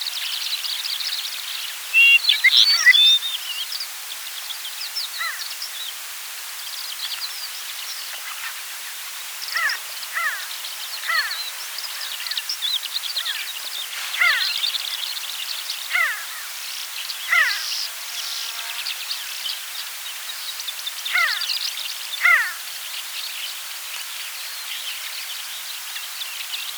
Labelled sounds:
Dupont's Lark (Chersophilus duponti)
- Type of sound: song
- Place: Tudela (near Ablitas), Navarra, Navarra, Spain
- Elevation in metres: 380
- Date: 2018-07-03 07:00